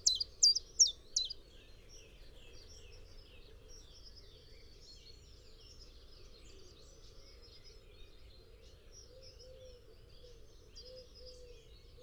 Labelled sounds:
Common Chiffchaff (Phylloscopus collybita)
- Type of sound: song